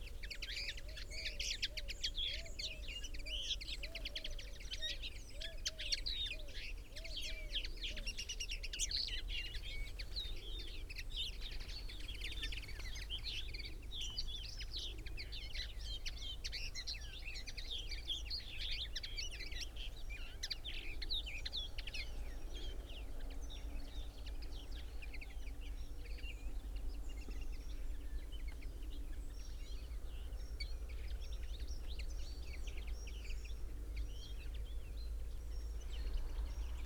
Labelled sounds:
Common Linnet (Linaria cannabina)